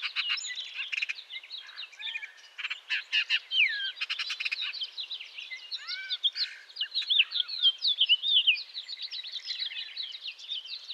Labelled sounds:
Bullock's Oriole (Icterus bullockii)